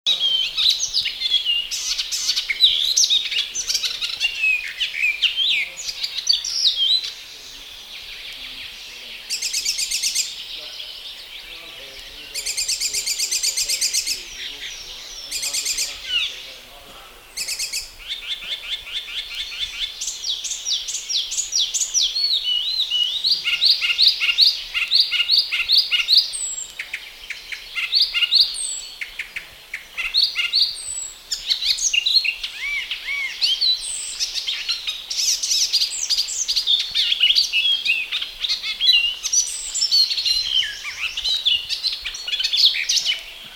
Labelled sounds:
Icterine Warbler (Hippolais icterina)
- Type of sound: song
- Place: Össby, Öland, Sweden
- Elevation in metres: 0
- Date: 2017-05-30 08:30